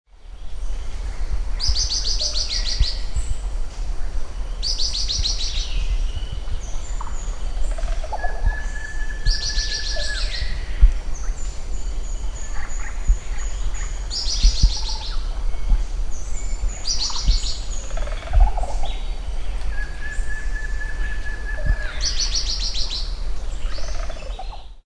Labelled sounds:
Spot-backed Antbird (Hylophylax naevius)
- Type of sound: call
- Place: Peru Pantiacolla Lodge, Manu, Madre de Dios, Peru
- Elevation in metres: 450
- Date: 2010-08-04 10:45